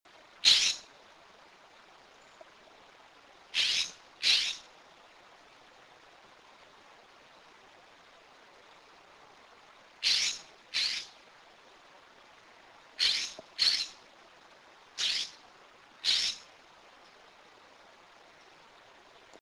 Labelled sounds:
California Scrub Jay (Aphelocoma californica)
- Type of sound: call
- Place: Putah Creek Cyn, Yolo County, CA, United States
- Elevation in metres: 40
- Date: 2011-10-06 09:00
- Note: typical call notes